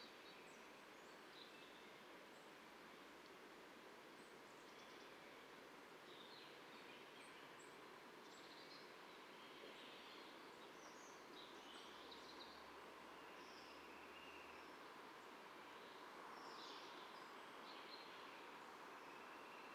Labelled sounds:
European Green Woodpecker (Picus viridis)
- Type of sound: song